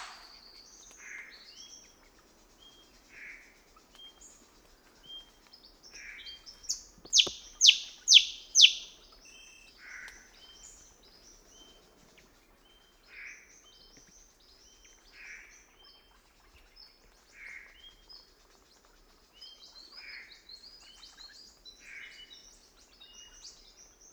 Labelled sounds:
Rufous Scrubbird (Atrichornis rufescens)
- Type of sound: song